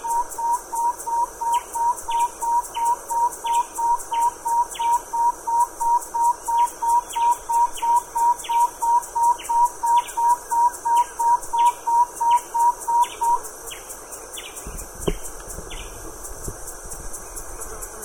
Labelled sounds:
Spotted Bamboowren (Psilorhamphus guttatus)
- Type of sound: song